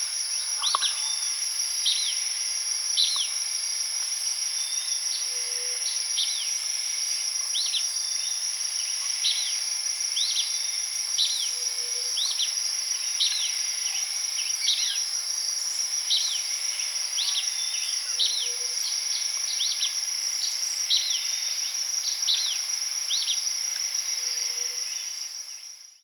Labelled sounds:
Blackish Pewee (Contopus nigrescens)
- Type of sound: song
- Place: Reserva Maycu, Nangaritza, Provincia de Zamora Chinchipe, Ecuador
- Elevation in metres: 1000
- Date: 2022-02-17 17:00
- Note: Same ind as XC703018